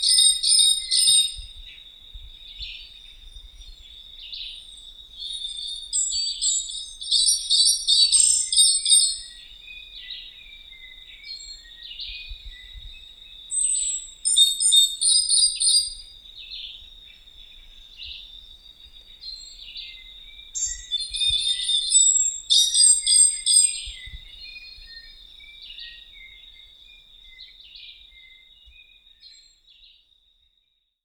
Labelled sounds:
Blacksmith Thrush (Turdus subalaris)
- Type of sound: song